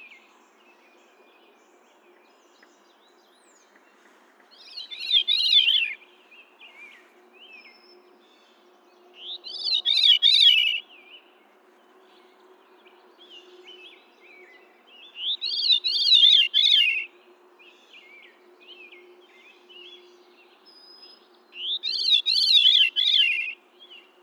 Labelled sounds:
Veery (Catharus fuscescens)